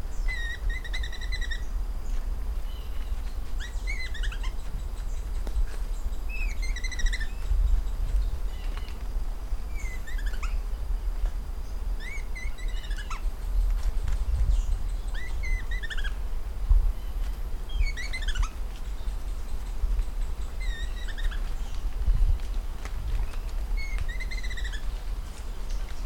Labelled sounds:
Olive-backed Woodcreeper (Xiphorhynchus triangularis)
- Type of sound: song